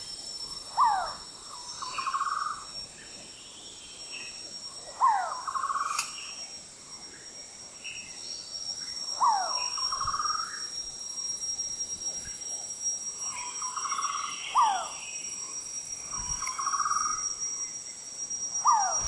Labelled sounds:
Bornean Banded Pitta (Hydrornis schwaneri)
- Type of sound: song
- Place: Danum Valley Field Centre, Danum Valley, Sabah, Borneo, Malaysia
- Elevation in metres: 160
- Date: 2015-08-19 11:00